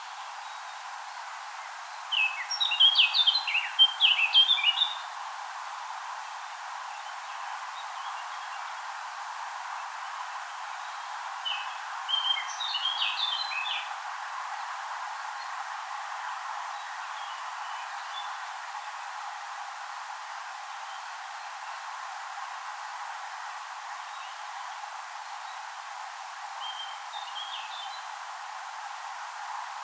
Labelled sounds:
Eurasian Blackcap (Sylvia atricapilla)
- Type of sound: song